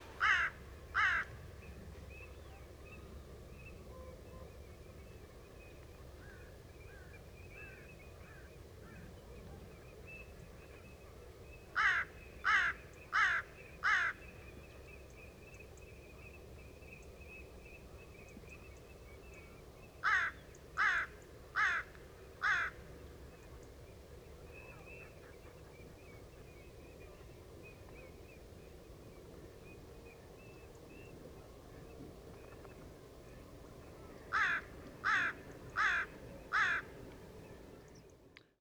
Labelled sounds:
Carrion Crow (Corvus corone)
- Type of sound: call
- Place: Tierra de Campos (near Villafáfila), Zamora, Castile and León, Spain
- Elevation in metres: 700
- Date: 2023-12-15 17:30